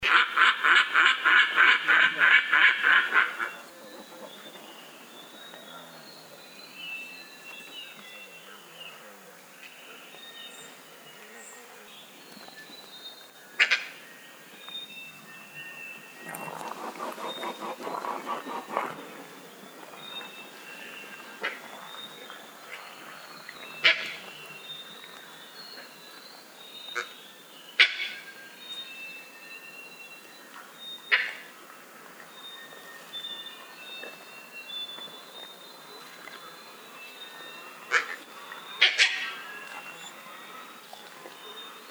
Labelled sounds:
White-thighed Hornbill (Bycanistes albotibialis)
- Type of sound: call
- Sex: female, male
- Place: Budongo Forest, Uganda
- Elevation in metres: 1100
- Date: 2015-03-14 07:43
- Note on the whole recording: Presumed couple calling from different perches in the lower canopy. Habitat: secondary evergreen forest